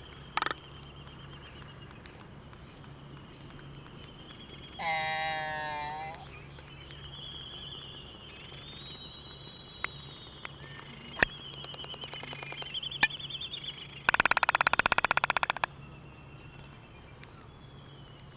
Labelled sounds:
Laysan Albatross (Phoebastria immutabilis)